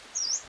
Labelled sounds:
Yellow-browed Warbler (Phylloscopus inornatus)
- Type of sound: call
- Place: Gmina Maszewo (near Rożnowo Nowogardzkie), goleniowski, Województwo zachodniopomorskie, Poland
- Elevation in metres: 50
- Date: 2017-09-27 08:30